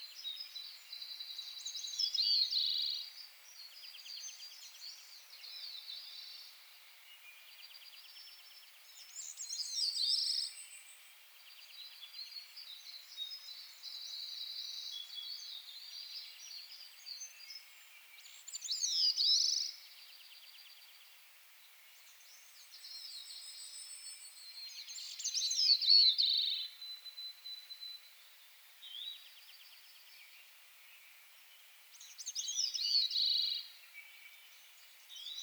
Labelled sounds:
Bicknell's Thrush (Catharus bicknelli)
- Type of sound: song